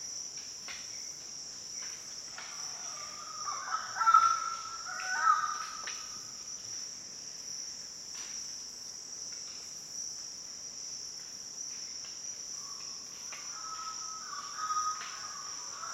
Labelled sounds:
Orange-footed Scrubfowl (Megapodius reinwardt)
- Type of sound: song